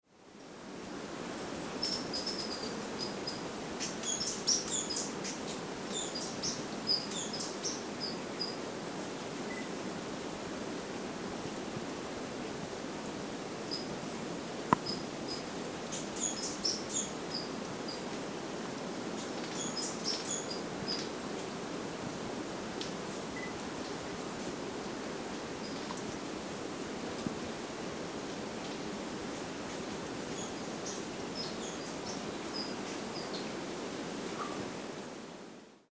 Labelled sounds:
Golden-tailed Sapphire (Chrysuronia oenone)
- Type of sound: call, song
- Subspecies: oenone
- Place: Las Orquídeas - Nangaritza, Zamora Chinchipe (Tepuy 1), Ecuador
- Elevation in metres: 1400
- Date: 2014-07-17 07:30